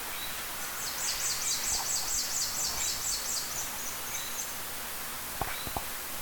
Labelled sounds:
Lesser Antillean Bullfinch (Loxigilla noctis)
- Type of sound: song
- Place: Quilesse Forest Reserve, east of Soufriere, St. Lucia, St Lucia
- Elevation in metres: 300
- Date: 1994-04-24
- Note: Frog (Eleutherodactylus johnstonei) in background